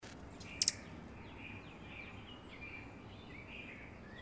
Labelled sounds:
Blue-throated Mountaingem (Lampornis clemenciae)
- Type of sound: call
- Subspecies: bessophilus
- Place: Portal, Arizona, United States
- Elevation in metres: 1400
- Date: 2011-05-18 07:37
- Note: hard chip call